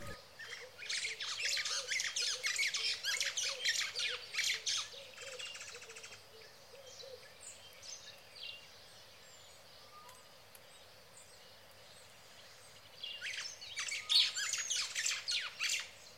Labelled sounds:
White-browed Sparrow-Weaver (Plocepasser mahali)
- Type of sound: song
- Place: Masai Lodge Nairobi, Kenya
- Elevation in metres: 1500
- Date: 2011-11-25 07:00
- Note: savannah, river gorge, lodge